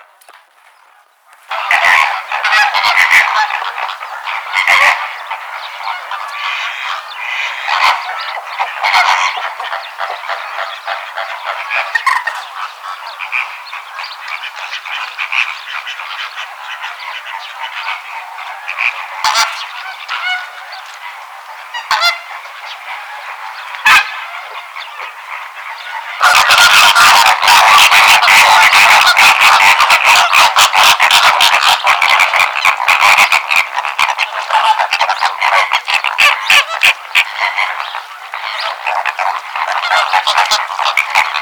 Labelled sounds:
Greater Flamingo (Phoenicopterus roseus)